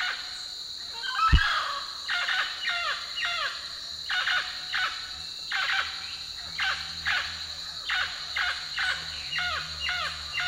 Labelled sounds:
Southern Mealy Amazon (Amazona farinosa)